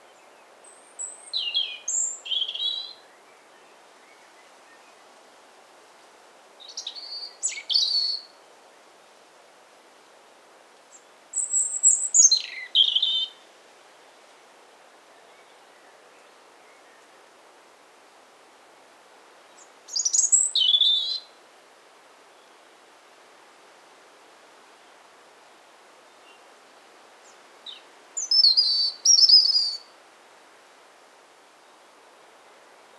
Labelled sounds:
European Robin (Erithacus rubecula)
- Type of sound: song